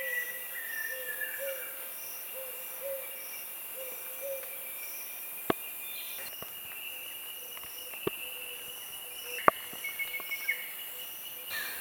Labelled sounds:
Narina Trogon (Apaloderma narina)
- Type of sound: call